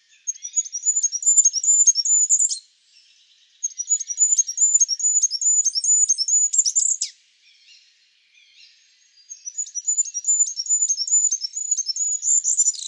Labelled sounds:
Goldcrest (Regulus regulus)
- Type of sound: song